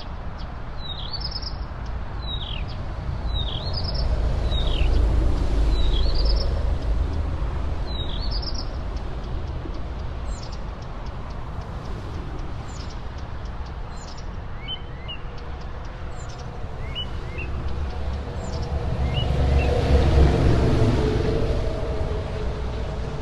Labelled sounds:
Blyth's Reed Warbler (Acrocephalus dumetorum)
- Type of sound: song